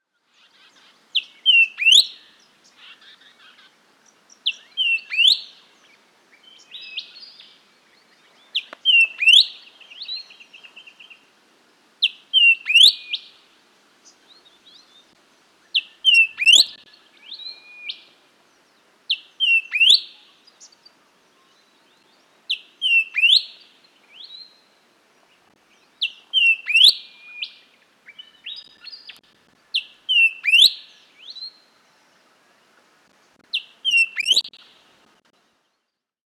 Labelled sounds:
Southern Scrub Robin (Drymodes brunneopygia)
- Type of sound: song
- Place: Gluepot, South Australia, Australia
- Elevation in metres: 60
- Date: 2016-08-31 09:00
- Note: Same bird as XC334049